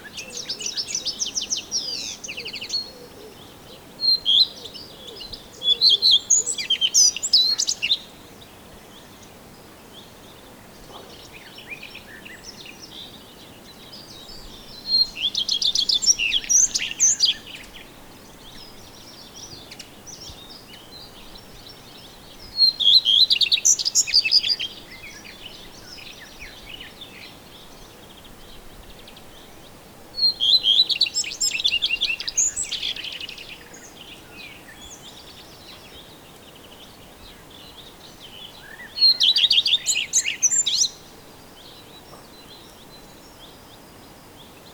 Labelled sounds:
Common Redstart (Phoenicurus phoenicurus)
- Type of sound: song